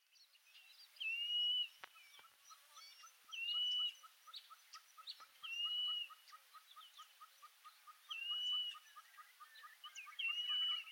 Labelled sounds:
Blue-naped Mousebird (Urocolius macrourus)
- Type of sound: call
- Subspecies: macrourus
- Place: Guereo, Thiès, Senegal
- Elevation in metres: 0
- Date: 2016-03-19 08:00
- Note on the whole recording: A single bird calling repeatedly from inside a thorny bush, edge of farmland. Western Red-billed Hornbill calling prominently throughout recording